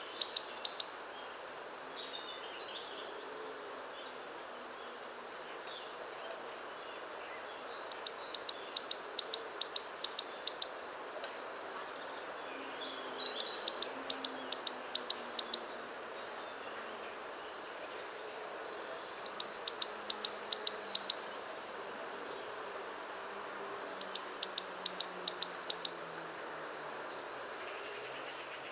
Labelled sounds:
Great Tit (Parus major)
- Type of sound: song